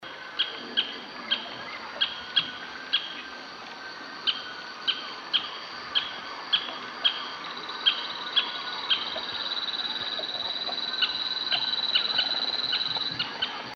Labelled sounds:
Grey-capped Flycatcher (Myiozetetes granadensis)
- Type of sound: call, calls
- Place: Rio Cuchichá, Parque Estadual Chandless, Manoel Urbano, Acre, Brazil
- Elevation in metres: 200
- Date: 2008-02-24 18:10